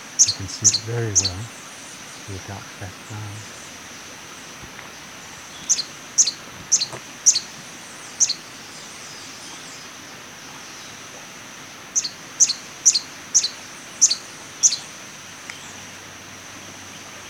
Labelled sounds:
Brown Violetear (Colibri delphinae)
- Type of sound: song